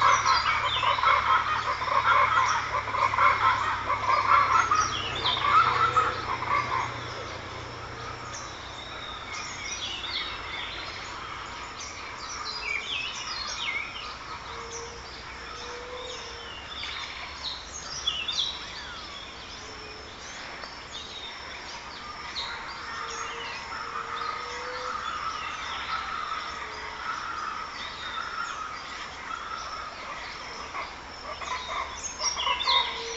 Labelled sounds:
Rufous-vented Chachalaca (Ortalis ruficauda)
- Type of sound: song